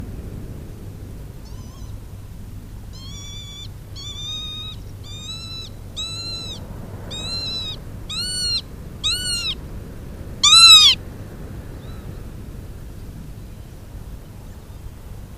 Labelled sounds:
Northern Lapwing (Vanellus vanellus)
- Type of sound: call
- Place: Ireland (near Tacumshane), Wexford, County Wexford, Ireland
- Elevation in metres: 0
- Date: 2021-09-15 07:00